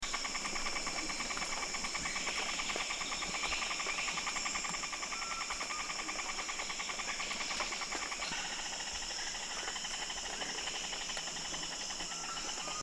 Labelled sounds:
Bamboo Foliage-gleaner (Anabazenops dorsalis)
- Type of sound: call
- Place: Parque estadual Chandless, State of Acre, Brazil
- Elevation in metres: 180
- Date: 2019-05-09 08:00